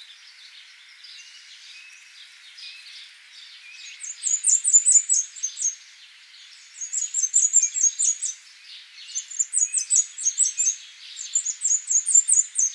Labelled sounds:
Cape May Warbler (Setophaga tigrina)
- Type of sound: song